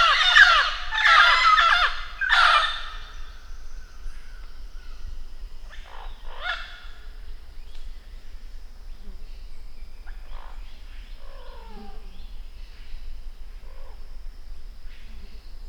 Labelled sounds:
Southern Mealy Amazon (Amazona farinosa)
- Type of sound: song